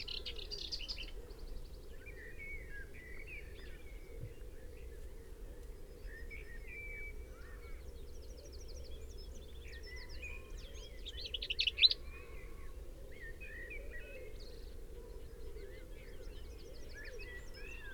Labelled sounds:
Lesser Whitethroat (Curruca curruca)
- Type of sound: song
- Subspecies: curruca
- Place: Ryedale District (near West Lutton), North Yorkshire, England, United Kingdom
- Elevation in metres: 100
- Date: 2018-04-27 07:06